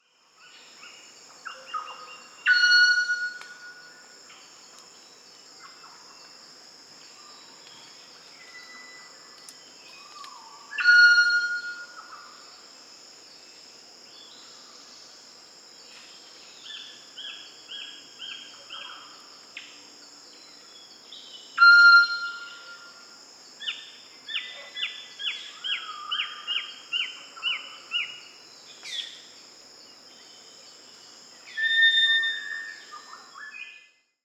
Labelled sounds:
Eclectus Parrot (Eclectus roratus)
- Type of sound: call
- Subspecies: macgillivrayi
- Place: Cook's Hut Camping Area, Iron Range National Park, Queensland, Australia
- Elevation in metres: 40
- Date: 2018-08-29 08:00